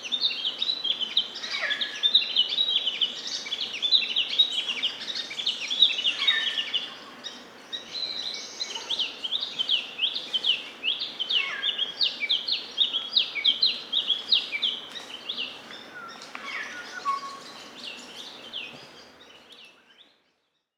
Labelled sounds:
Fairy Gerygone (Gerygone palpebrosa)